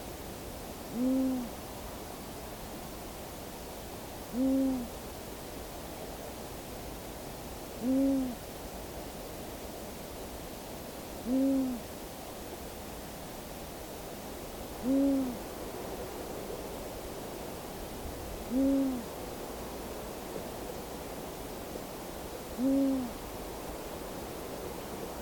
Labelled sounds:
Long-eared Owl (Asio otus)
- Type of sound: song